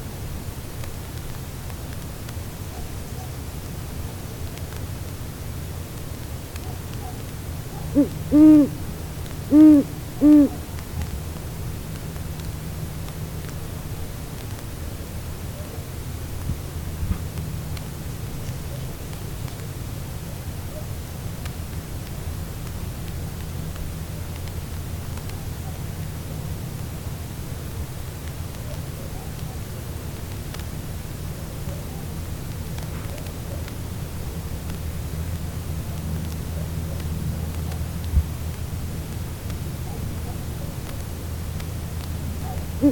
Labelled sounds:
Great Horned Owl (Bubo virginianus)
- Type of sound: call